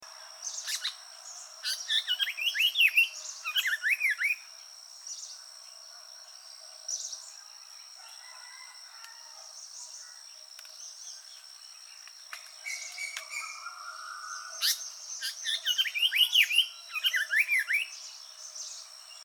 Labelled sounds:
Indian Paradise Flycatcher (Terpsiphone paradisi)
- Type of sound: song
- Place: Aldona, North Goa, Goa, India
- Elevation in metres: 0
- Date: 2012-10-24 07:11